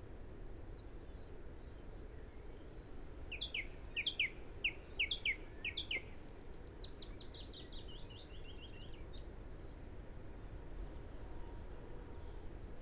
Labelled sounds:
Song Thrush (Turdus philomelos)
- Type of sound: song